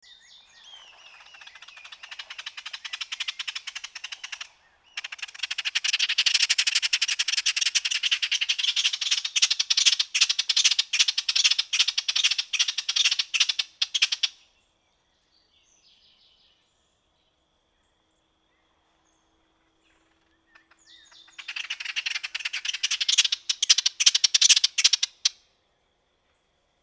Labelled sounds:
Grey-barred Wren (Campylorhynchus megalopterus)
- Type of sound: song
- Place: Volcan Nieve, Jalisco, Mexico
- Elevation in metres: 3000
- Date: 2016-06-10 07:03
- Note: song from the same birds as in XC330593. The faster series at the beginning is given while the birds are flying between trees, with the slower part coming right after they landed. Response to playback